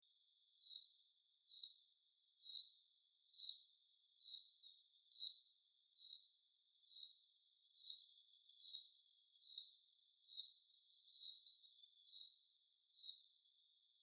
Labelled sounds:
Common Chaffinch (Fringilla coelebs)
- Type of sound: alarm call, call
- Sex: male
- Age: adult
- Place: Yenice, Çanakkale, Turkey
- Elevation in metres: 810
- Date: 2020-05-17 16:46
- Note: One of typical "Caucasian" rain-call